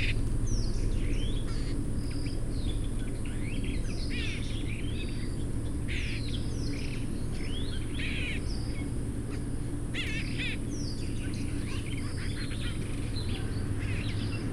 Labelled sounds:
Black-lored Babbler (Turdoides sharpei)
- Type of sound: call